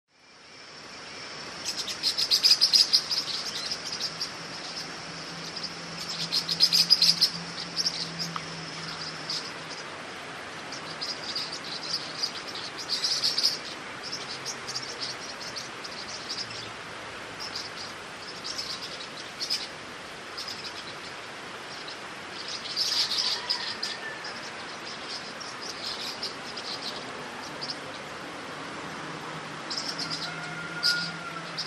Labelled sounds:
Pacific Parrotlet (Forpus coelestis)
- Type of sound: song
- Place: Malacatos, Loja, Ecuador
- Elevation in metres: 1500
- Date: 2015-04-03 11:00
- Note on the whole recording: Several birds +- 8 perched in a plum tree (Prunus sp.) in the middle of the town